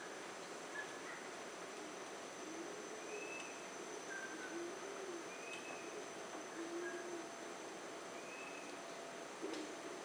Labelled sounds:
Scaled Pigeon (Patagioenas speciosa)
- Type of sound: song